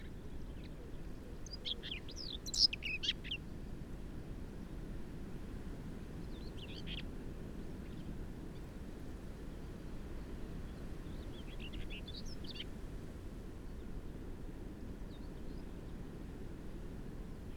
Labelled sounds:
Common Whitethroat (Curruca communis)
- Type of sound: song
- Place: Ryedale District (near Weaverthorpe), North Yorkshire, England, United Kingdom
- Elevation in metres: 110
- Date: 2017-05-01 08:01